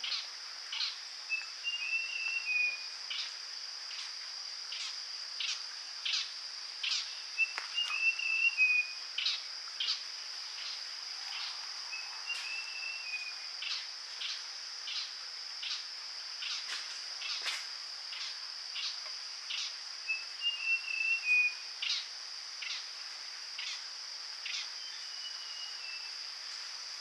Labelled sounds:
Rusty Mouse-warbler (Origma murina)